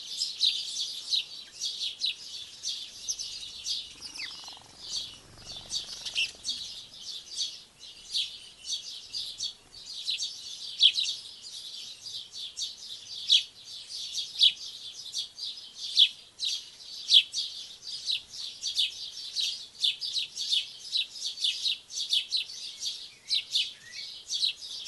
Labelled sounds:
House Sparrow (Passer domesticus)